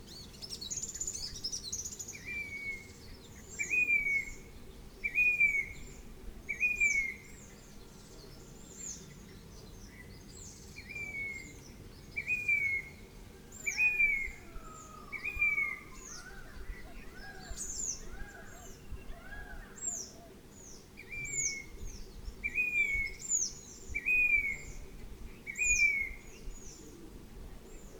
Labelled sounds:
Grey-bellied Cuckoo (Cacomantis passerinus)
- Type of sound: song
- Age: adult
- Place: Salim Ali Centre for Ornithology and Natural History, Anaikatti, Coimbatore, Tamil Nadu, India
- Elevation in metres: 650
- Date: 2020-07-15 10:30